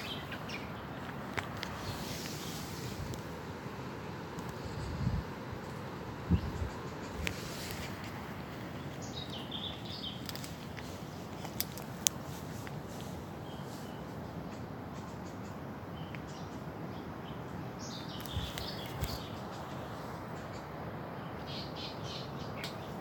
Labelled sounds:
Brown Honeyeater (Lichmera indistincta)
- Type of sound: song